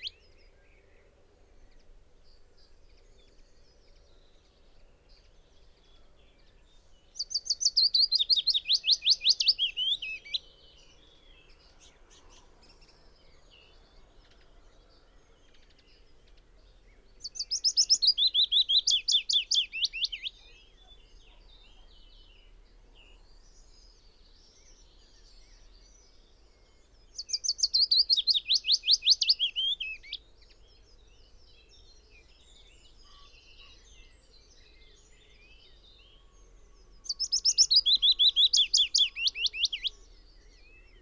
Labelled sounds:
Willow Warbler (Phylloscopus trochilus)
- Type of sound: song